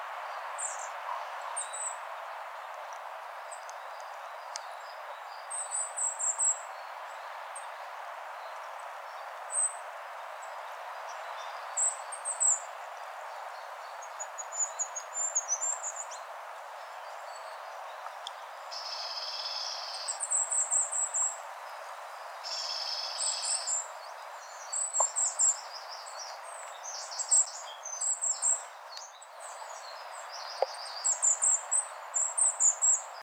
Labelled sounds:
Goldcrest (Regulus regulus)